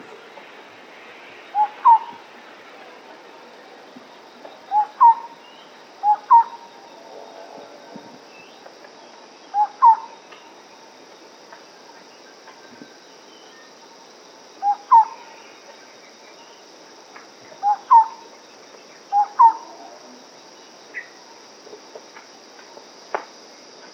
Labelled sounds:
Lineated Barbet (Psilopogon lineatus)
- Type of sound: song
- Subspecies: lineatus
- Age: adult
- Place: Kaliurang Timur, Pakem, Sleman, DI Yogyakarta, Indonesia
- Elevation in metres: 900
- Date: 2021-07-28 09:30
- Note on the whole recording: Zoom H5 + Zoom SGH-6 Shotgun Capsule. Low pass filter 12 dB at 300 hz, amplified to -3 dB